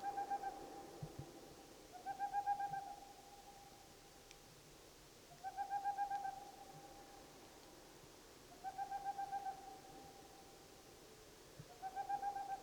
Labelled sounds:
Boreal Owl (Aegolius funereus)
- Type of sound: song